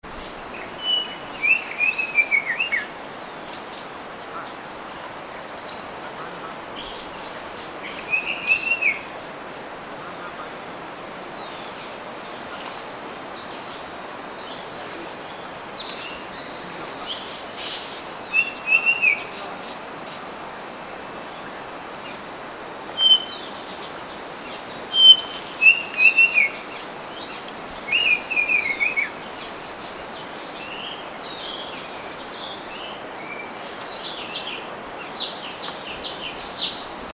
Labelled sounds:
Pale Blue Flycatcher (Cyornis unicolor)
- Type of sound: song
- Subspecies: unicolor
- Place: Gonphu, Manas National Park, Zhemgang, Bhutan
- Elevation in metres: 850
- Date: 2012-11-13 13:00
- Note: Possible juvenile, bird seen here in a large open canopy tree next to the road was very dull brown plumaged,had heavy bill but as it was up in the canopy could see the top side of the bird